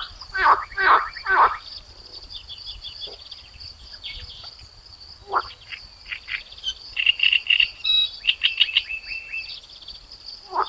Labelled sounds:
Great Reed Warbler (Acrocephalus arundinaceus)
- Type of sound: song